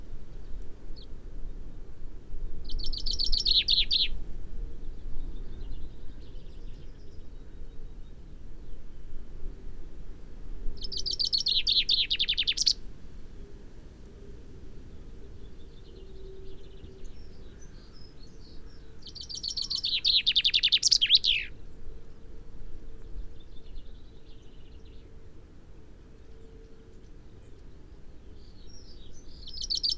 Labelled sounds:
Common Chaffinch (Fringilla coelebs)
- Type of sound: call, song
- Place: Ryedale District (near Helperthorpe), North Yorkshire, England, United Kingdom
- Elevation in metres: 80
- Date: 2014-03-17 06:12